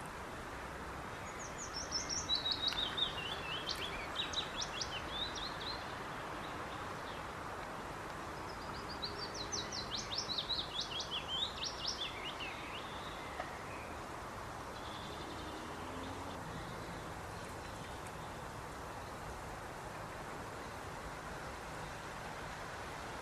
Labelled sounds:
Willow Warbler (Phylloscopus trochilus)
- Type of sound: song